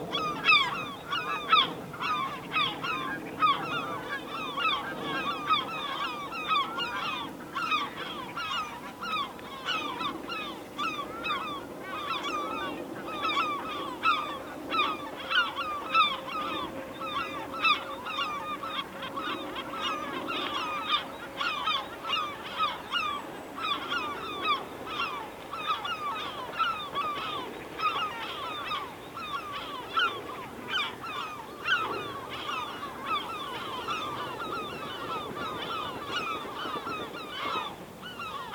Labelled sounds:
European Herring Gull (Larus argentatus)
- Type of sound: calls of a few birds alarmed at my presence